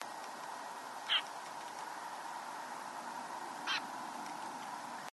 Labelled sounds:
Jack Snipe (Lymnocryptes minimus)
- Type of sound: nocturnal flight call
- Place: Nationalparkzentrum Wattenmeer (near Cuxhaven), Niedersachsen, Germany
- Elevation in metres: 10
- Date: 2024-03-08 23:30